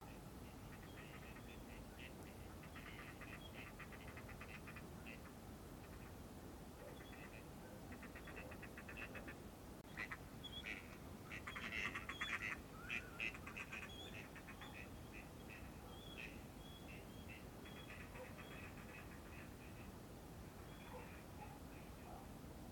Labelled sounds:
Gadwall (Mareca strepera)
- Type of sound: nocturnal flight call
- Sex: female, male
- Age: adult
- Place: Mörbylånga Municipality, Kalmar län, Sweden
- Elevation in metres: 10
- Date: 2024-03-21 19:00